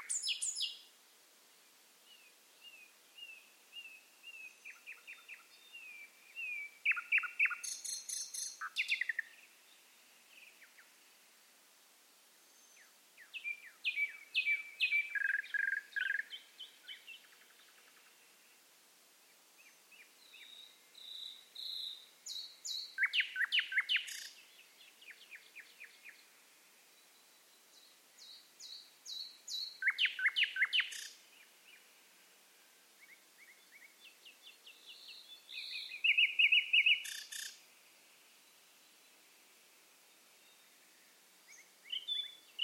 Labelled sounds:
Common Nightingale (Luscinia megarhynchos)
- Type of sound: song